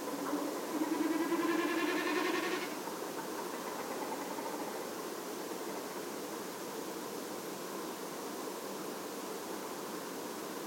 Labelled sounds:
Common Snipe (Gallinago gallinago)